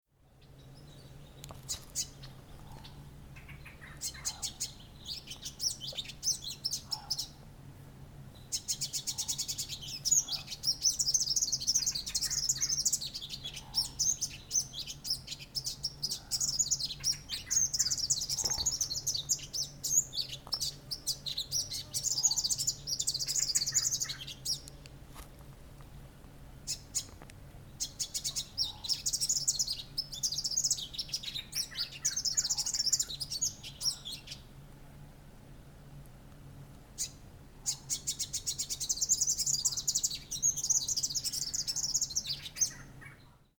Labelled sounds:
Forest Double-collared Sunbird (Cinnyris fuelleborni)
- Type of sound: song
- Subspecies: bensoni
- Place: Zomba plateau, Malawi
- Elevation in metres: 1600
- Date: 2009-04-26 06:30